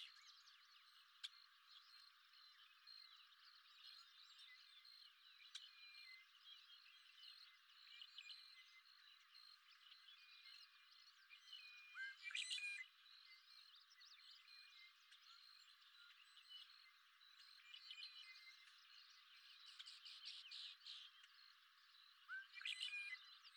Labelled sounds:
Red-winged Blackbird (Agelaius phoeniceus)
- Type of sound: song